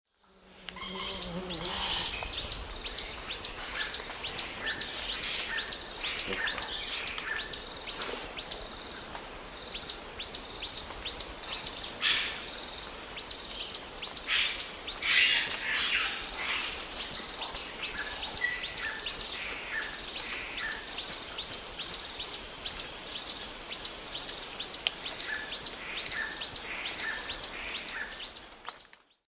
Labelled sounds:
Rufous-tailed Stipplethroat (Epinecrophylla erythrura)
- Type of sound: song
- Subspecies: erythrura
- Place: Loreto: between Iquitos and mouth of Río Napo, Peru
- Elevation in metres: 100
- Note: Moore et al. 2013: Bird Sounds of Ecuador DVD An excited bird